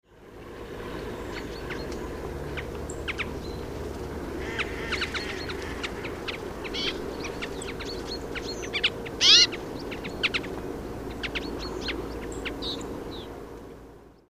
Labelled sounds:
Brambling (Fringilla montifringilla)
- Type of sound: call
- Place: Heligoland, Schleswig Holstein, Germany
- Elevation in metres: 30
- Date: 2009-10-12 9:00
- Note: part of a migrating flock briefly resting and feeding. Recording Equipment:Telinga Pro 7, Tascam HDP2